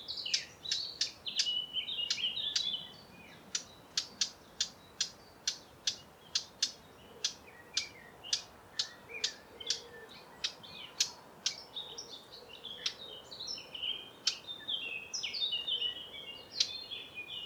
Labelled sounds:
Eurasian Blackcap (Sylvia atricapilla)